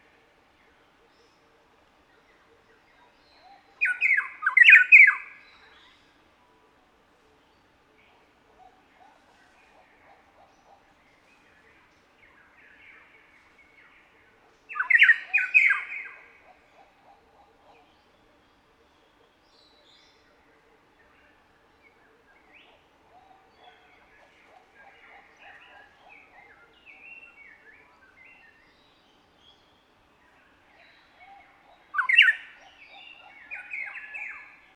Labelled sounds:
Ethiopian Oriole (Oriolus monacha)
- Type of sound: song